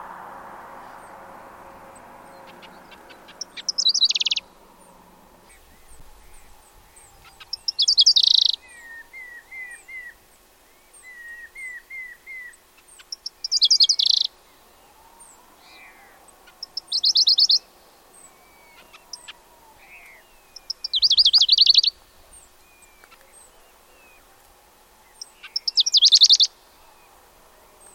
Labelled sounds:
Yellow-streaked Warbler (Phylloscopus armandii)
- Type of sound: song